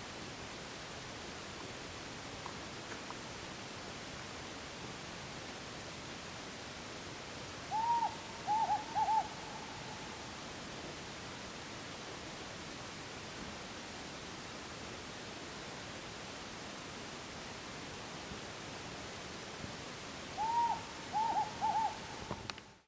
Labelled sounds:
Desert Owl (Strix hadorami)
- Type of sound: song